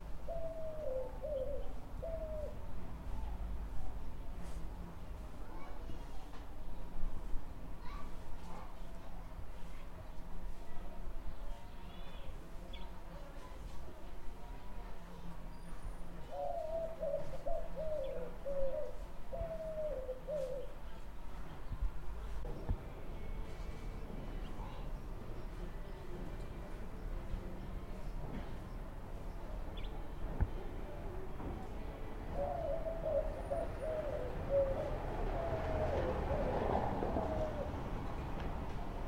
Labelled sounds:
White-winged Dove (Zenaida asiatica)
- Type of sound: song
- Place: San Felipe Park, OAxaca city, Mexico
- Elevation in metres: 1600
- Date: 2015-07-05 11:00
- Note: ME66 y Dr05